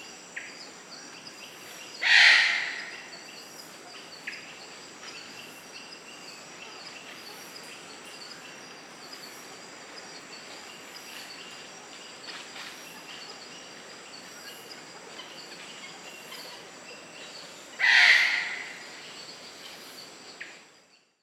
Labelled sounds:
Eclectus Parrot (Eclectus roratus)
- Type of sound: call